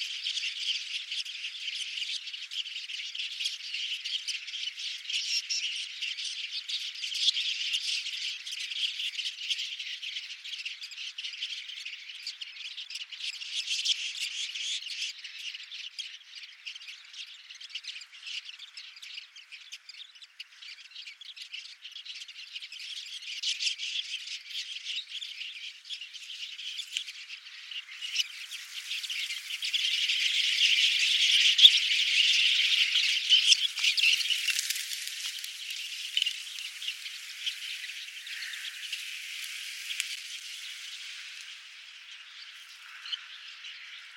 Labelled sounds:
Purple Sandpiper (Calidris maritima)